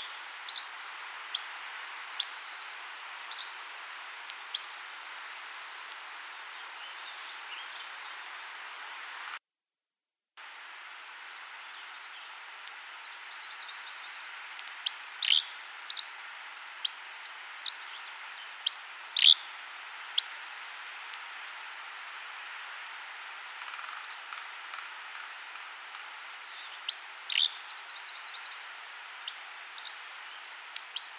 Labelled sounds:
American Dusky Flycatcher (Empidonax oberholseri)
- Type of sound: song